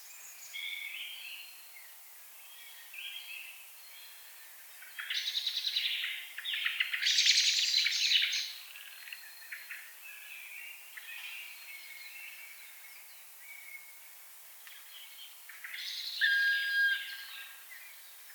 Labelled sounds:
Black Woodpecker (Dryocopus martius)